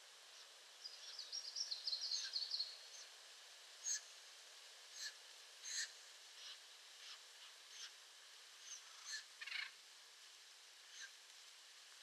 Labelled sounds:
Acorn Woodpecker (Melanerpes formicivorus)